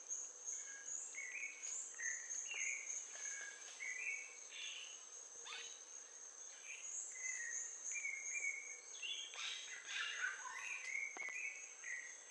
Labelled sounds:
Hauxwell's Thrush (Turdus hauxwelli)